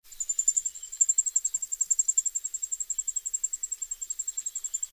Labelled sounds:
Eurasian Wryneck (Jynx torquilla)
- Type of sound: begging call
- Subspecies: torquilla
- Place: Lazdijų seniūnija (near Virbalai), Lazdijų rajono savivaldybė, Alytaus apskritis, Lithuania
- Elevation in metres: 180
- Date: 2016-06-29 15:00